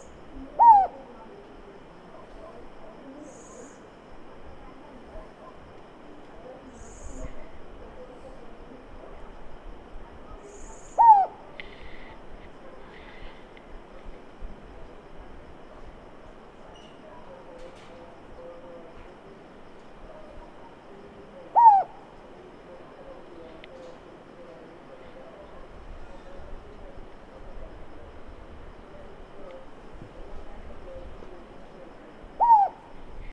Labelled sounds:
Collared Scops Owl (Otus lettia)